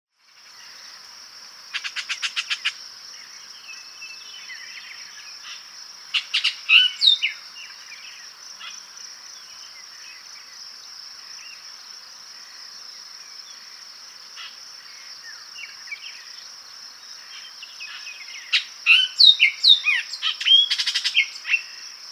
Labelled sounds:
Bullock's Oriole (Icterus bullockii)
- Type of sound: call, song
- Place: National Bison Range, Dixon, Montana, United States
- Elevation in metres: 1300
- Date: 2011-06-04 18:35
- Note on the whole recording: it sounds like there may be a little vireo chatter (perhaps Warbling?) along with a lot of Bullock's Oriole chatter in recording, or do Bullock's Orioles ever sound like a vireo?